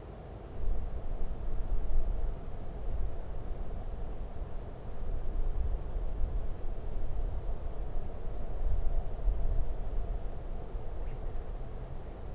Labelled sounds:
Eurasian Bittern (Botaurus stellaris)